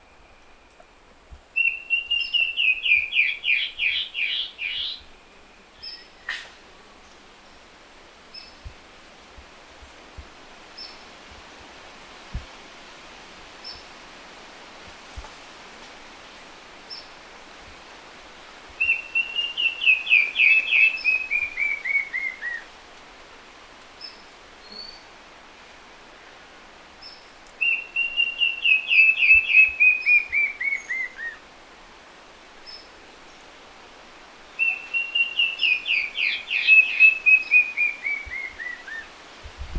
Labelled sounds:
Imeri Warbling Antbird (Hypocnemis flavescens)
- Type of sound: song
- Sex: male
- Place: Caracaraí, Roraima, Brazil
- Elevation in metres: 100
- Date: 2016-01-22 07:00